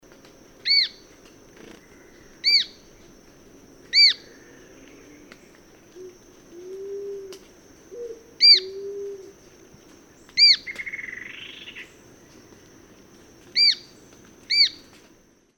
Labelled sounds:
Silvery-flanked Antwren (Myrmotherula luctuosa)
- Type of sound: call
- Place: Estação Ecológica de Murici, Alagoas, Brazil
- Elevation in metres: 550
- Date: 2004-03-21 07:00
- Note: Humid forest. Female. This is Call A in our DVD-ROM 'Birds of Brazil'